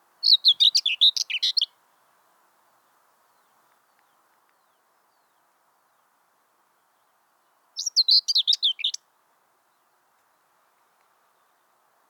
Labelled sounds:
Common Whitethroat (Curruca communis)
- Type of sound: song
- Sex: male
- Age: adult
- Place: Region Hannover (near Landringhausen), Niedersachsen, Germany
- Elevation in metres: 50
- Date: 2020-04-26 11:26